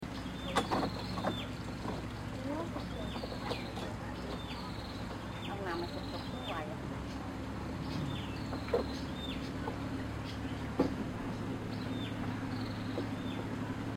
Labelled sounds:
Ashy Tailorbird (Orthotomus ruficeps)
- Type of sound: call
- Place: Cái Bè, Tiền Giang, Vietnam
- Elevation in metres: 0
- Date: 2016-01-24 13:00
- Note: A bird calling from mangroves beside a small creek. Originally uploaded as a mystery